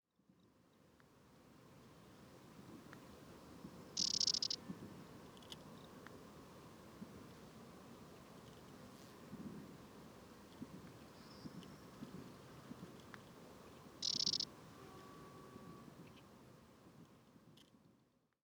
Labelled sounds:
Spectacled Warbler (Curruca conspicillata)
- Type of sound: alarm call
- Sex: male
- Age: adult
- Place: Vega de Toledo (near Villaseca de la Sagra), Toledo, Castile-La Mancha, Spain
- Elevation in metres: 650
- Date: 2024-03-20 12:00
- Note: Bird perched on the small bushes